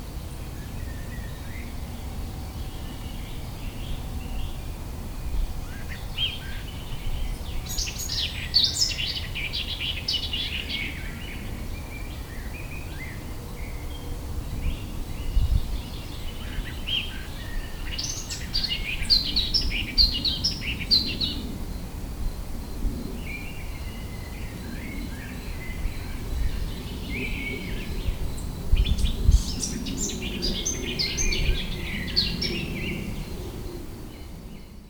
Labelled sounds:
Eurasian Blackcap (Sylvia atricapilla)
- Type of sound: song